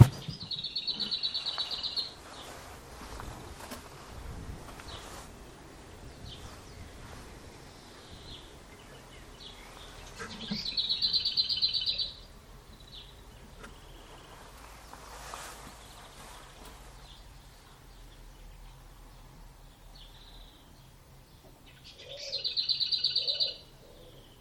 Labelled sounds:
Lesser Whitethroat (Curruca curruca)
- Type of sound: song
- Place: Region Hannover (near Uetze), Niedersachsen, Germany
- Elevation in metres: 60
- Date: 2021-05-21 19:30
- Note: Tascam DR-05X – recording not modified